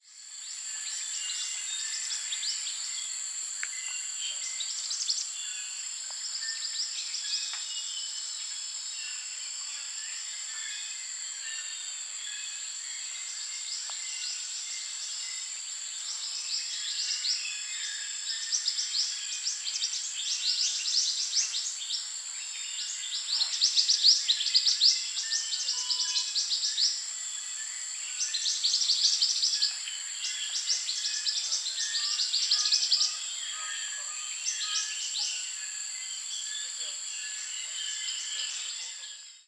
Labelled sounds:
Scarlet Minivet (Pericrocotus speciosus)
- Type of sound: song
- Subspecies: minythomelas
- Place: Teupah Barat, Kabupaten Simeulue, Aceh, Indonesia
- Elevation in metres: 20
- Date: 2017-03-20 08:00